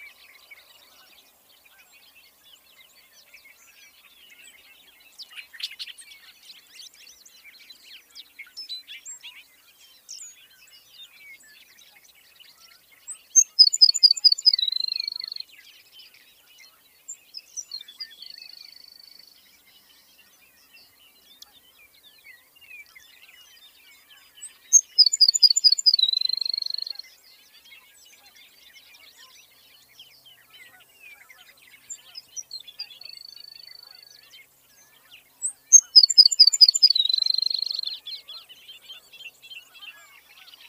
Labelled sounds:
Baird's Sparrow (Centronyx bairdii)
- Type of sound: song